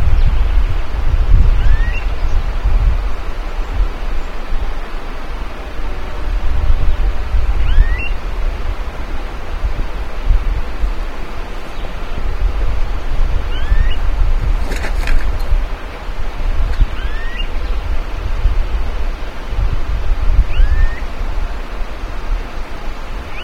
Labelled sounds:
Smooth-billed Ani (Crotophaga ani)
- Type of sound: song